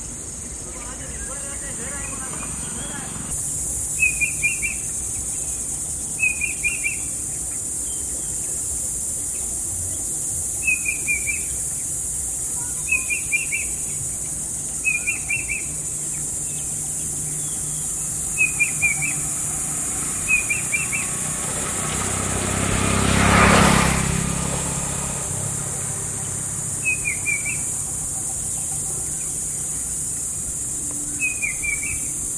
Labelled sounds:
Banded Bay Cuckoo (Cacomantis sonneratii)